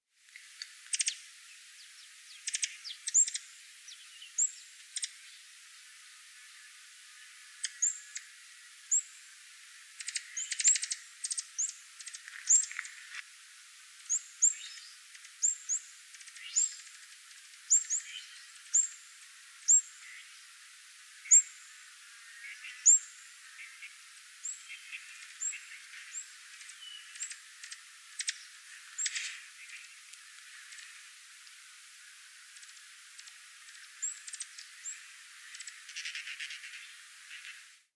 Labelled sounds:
Peruvian Sheartail (Thaumastura cora)